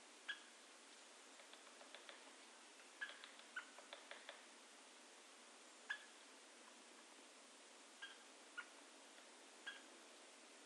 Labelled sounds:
White-backed Woodpecker (Dendrocopos leucotos)
- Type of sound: call